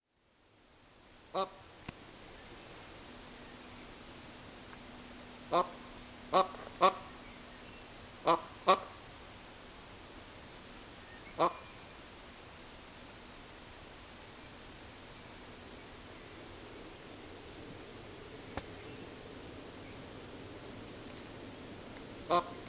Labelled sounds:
Western Capercaillie (Tetrao urogallus)
- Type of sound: call
- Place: Levanger, Nord-Trøndelag, Norway
- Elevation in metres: 260
- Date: 2017-04-26 07:00